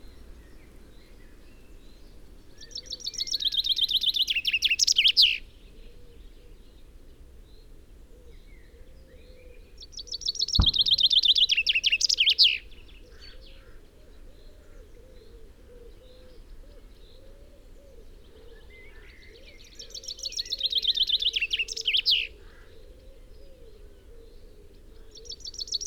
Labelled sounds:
Common Chaffinch (Fringilla coelebs)
- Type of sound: song
- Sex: male
- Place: Ryedale (near West Lutton), North Yorkshire, England, United Kingdom
- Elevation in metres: 100
- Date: 2013-06-02 06:58
- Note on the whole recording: Chaffinch song ... not filtered ... parabolic ... bird scarers